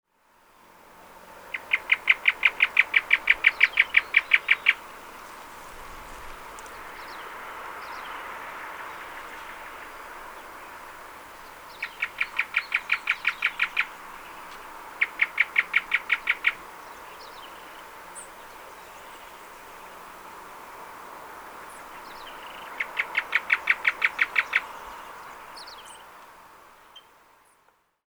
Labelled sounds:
Serra Antwren (Formicivora serrana)
- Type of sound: canto
- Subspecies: littoralis
- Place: Pontal do Atalaia, Brazil
- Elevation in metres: 130
- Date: 2019-06-12 06:30